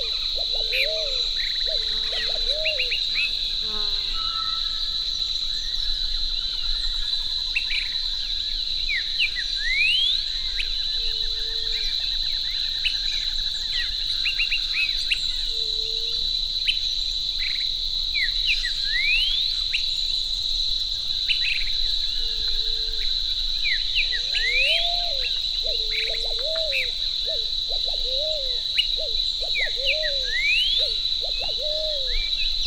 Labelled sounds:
Red-billed Pigeon (Patagioenas flavirostris)
- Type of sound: song